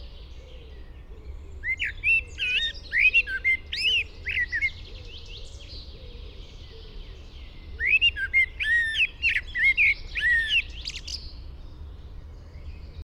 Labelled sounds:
Common Blackbird (Turdus merula)
- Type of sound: evening song of a male